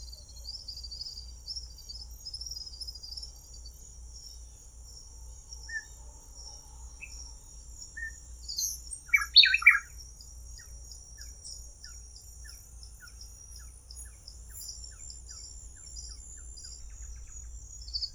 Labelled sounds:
Buff-breasted Wren (Cantorchilus leucotis)
- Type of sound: song